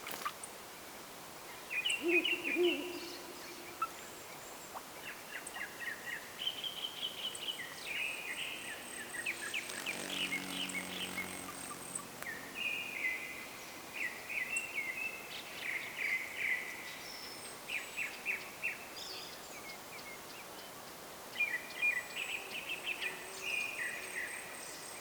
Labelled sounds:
Ural Owl (Strix uralensis)
- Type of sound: song